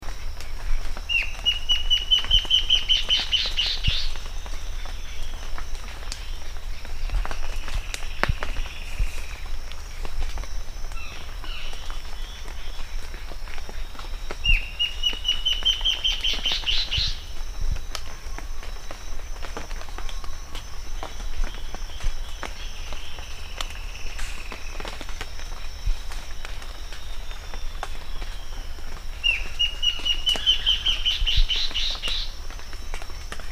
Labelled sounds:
Rondonia Warbling Antbird (Hypocnemis ochrogyna)
- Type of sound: song
- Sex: male
- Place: Fazenda Marandu, Juína, Mato Grosso, Brazil
- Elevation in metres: 320
- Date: 2012-01-17 07:30